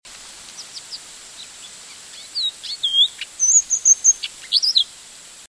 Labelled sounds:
Sabota Lark (Calendulauda sabota)
- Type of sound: call
- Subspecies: waibeli
- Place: Okaukuejo, Namibia
- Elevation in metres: 1100
- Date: 2009-11-16 9:50